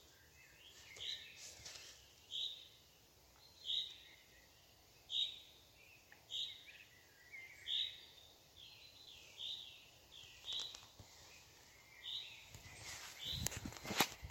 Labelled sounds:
Common Chaffinch (Fringilla coelebs)
- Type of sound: call
- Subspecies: coelebs
- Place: Gmina Chrzanów (near Płaza), Powiat chrzanowski, Małopolskie, Poland
- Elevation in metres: 360
- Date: 2021-05-23 16:05